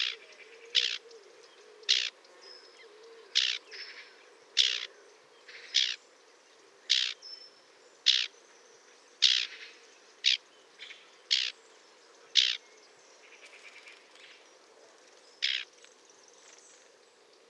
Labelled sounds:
Eurasian Reed Warbler (Acrocephalus scirpaceus)